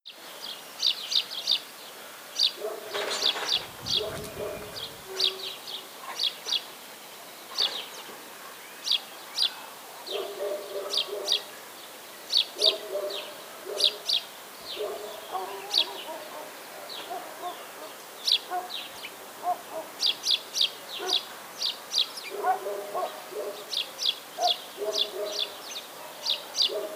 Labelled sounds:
House Sparrow (Passer domesticus)
- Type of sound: call
- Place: Tierra de Barros (near Hornachos), Badajoz, Extremadura, Spain
- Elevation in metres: 550
- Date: 2020-03-17 19:00